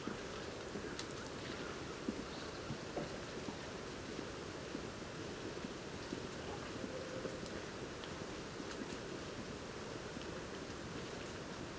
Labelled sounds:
Tawny Owl (Strix aluco)
- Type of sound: call
- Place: Jade Mt., Taiwan
- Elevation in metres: 2600
- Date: 2020-10-09 20:00
- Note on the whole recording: Notes at 0:01, 1:21, 1:46, 2:05, 2:25, 2:49, 2:52, 3:13, 3:32, 3:53. The bird was calling with a Tawny Owl from another side of the valley